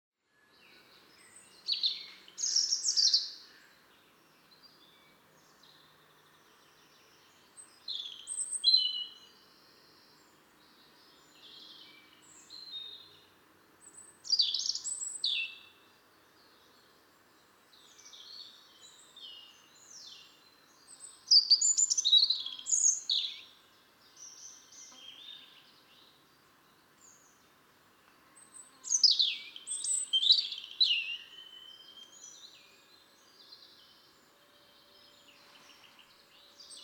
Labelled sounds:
European Robin (Erithacus rubecula)
- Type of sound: song
- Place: Haacht, Vlaams-Brabant, Vlaanderen, Belgium
- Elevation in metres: 10
- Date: 2020-06-21 08:45